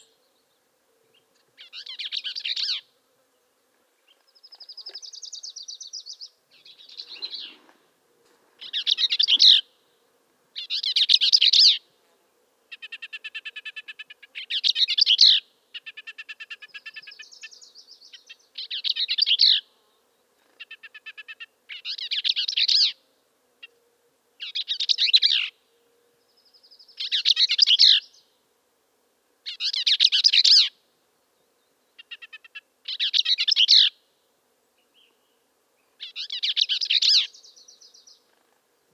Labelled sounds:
Bell's Vireo (Vireo bellii)
- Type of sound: song